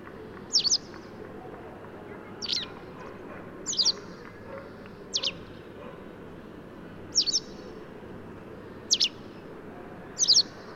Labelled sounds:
White Wagtail (Motacilla alba)